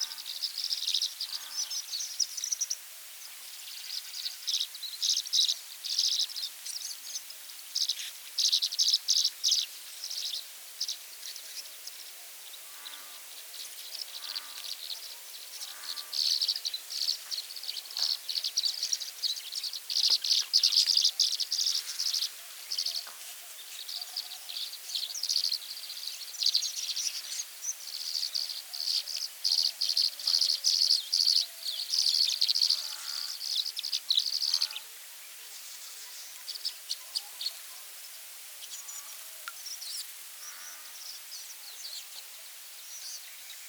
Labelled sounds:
Tree Swallow (Tachycineta bicolor)
- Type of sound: call